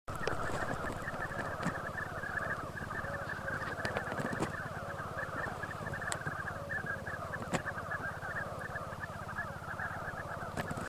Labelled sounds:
Spotted Sandgrouse (Pterocles senegallus)
- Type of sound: flight call
- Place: Muntasar oasis, Oman
- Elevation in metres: 130
- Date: 2014-01-23 07:30
- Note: Flighting in to land in the desert close to the water source, we saw about 180 in total, sitting out on the gravel waiting to come in to drink